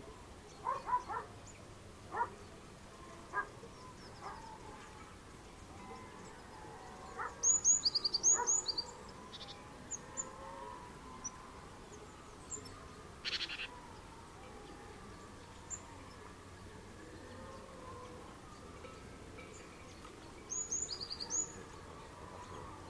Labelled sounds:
Eurasian Blue Tit (Cyanistes caeruleus)